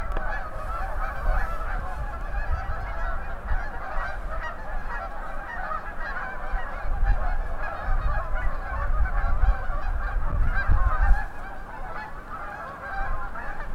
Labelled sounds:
Canada Goose (Branta canadensis)
- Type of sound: call
- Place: Newton, Sussex County, New Jersey, United States
- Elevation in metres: 200
- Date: 2022-01-14 11:00